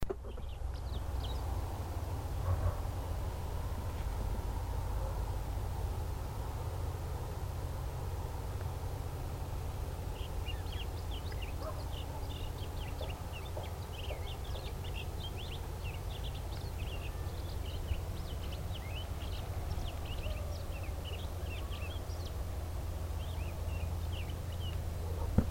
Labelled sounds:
Townsend's Solitaire (Myadestes townsendi)
- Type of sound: song
- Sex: male
- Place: Kirk Hill Natural Area, Gallatin County, Montana, United States
- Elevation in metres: 1700
- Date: 2015-10-18 10:32
- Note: Amplified. Bird was perched in top of tree singing